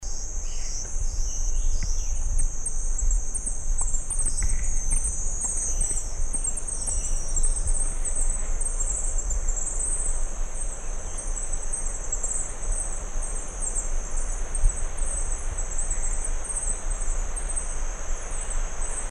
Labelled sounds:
Blue-faced Parrotfinch (Erythrura trichroa)
- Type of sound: song
- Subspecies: clara
- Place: Mt. Winipot, Tol, Chuuk, Micronesia
- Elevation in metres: 160
- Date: 1993-07-26